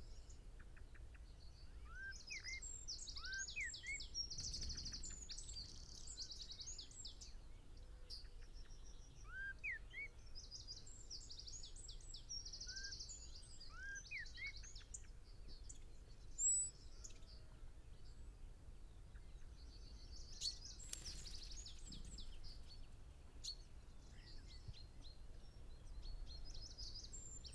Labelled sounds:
Common Blackbird (Turdus merula)